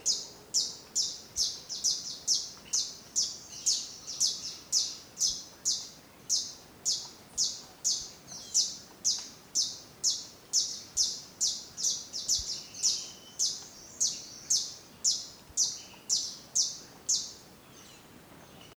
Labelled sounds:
Brown Violetear (Colibri delphinae)
- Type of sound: song